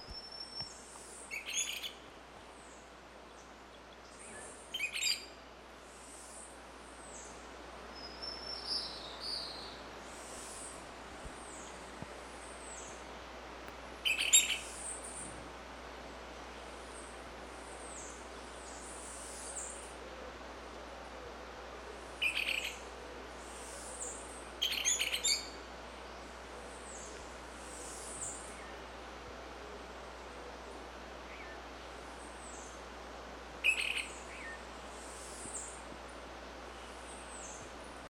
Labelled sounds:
Loggerhead Kingbird (Tyrannus caudifasciatus)
- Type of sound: call, duet, duet calls
- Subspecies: taylori
- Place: Casa Cubuy, El Yunque NP, Puerto Rico
- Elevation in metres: 400
- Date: 2009-04-04 07:55
- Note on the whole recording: Response to playback by pair. Raise and flutter wings and fan tails